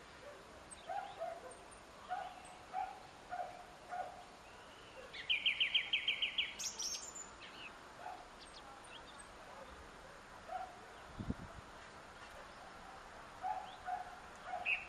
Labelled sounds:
Song Thrush (Turdus philomelos)
- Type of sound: song